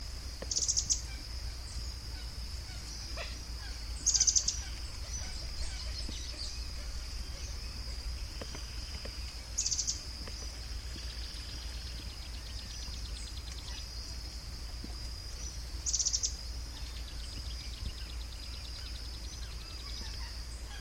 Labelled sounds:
White-crested Tyrannulet (Serpophaga subcristata)
- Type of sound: call
- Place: Brazil Reserva Ecológica de Guapiaçu, RJ, Brazil
- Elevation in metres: 30
- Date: 2010-05-25 09:28